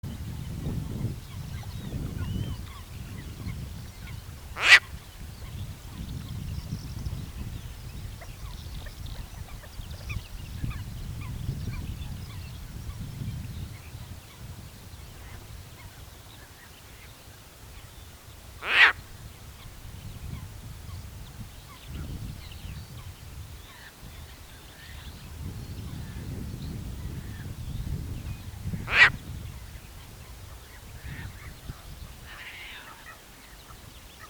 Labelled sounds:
Caspian Tern (Hydroprogne caspia)
- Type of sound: alarm call
- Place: Priyutnenskiy rayon, Respublika Kalmykiya, Russian Federation
- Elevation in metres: 10
- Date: 2017-04-13 06:00